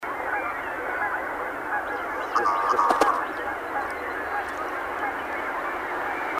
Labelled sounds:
Common Merganser (Mergus merganser)
- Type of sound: call
- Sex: male
- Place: Upper Hanover (near Pennsburg), Montgomery, Pennsylvania, United States
- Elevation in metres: 90
- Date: 2014-03-29 06:47